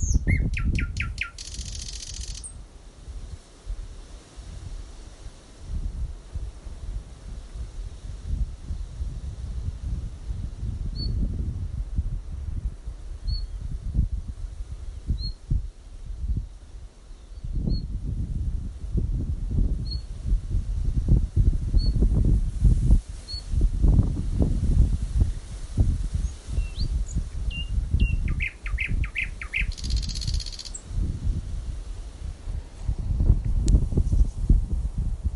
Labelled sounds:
Thrush Nightingale (Luscinia luscinia)
- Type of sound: song